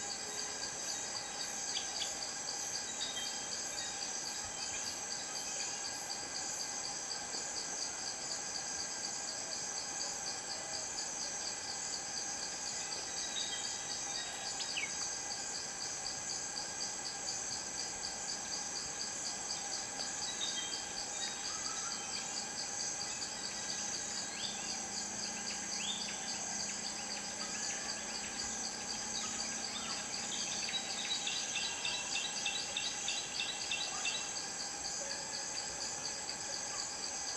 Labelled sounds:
Common Tailorbird (Orthotomus sutorius)
- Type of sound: alarm call